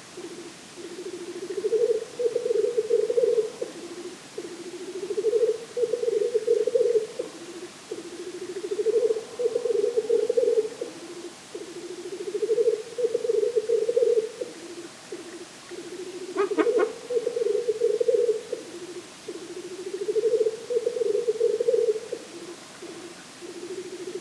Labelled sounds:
Black Grouse (Lyrurus tetrix)
- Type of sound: song